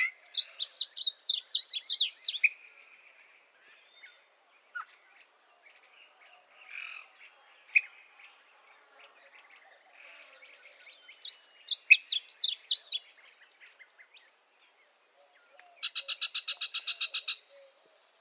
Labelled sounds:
Varied Bunting (Passerina versicolor)
- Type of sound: song